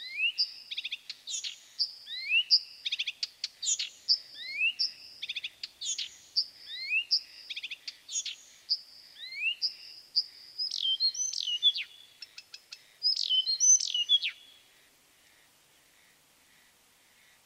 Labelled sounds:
Blyth's Reed Warbler (Acrocephalus dumetorum)
- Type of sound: song